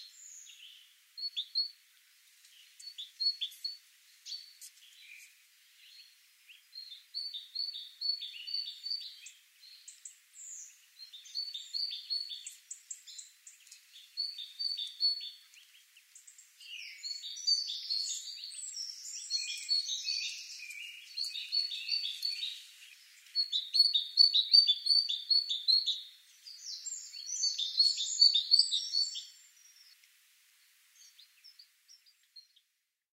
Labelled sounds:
Great Tit (Parus major)
- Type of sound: song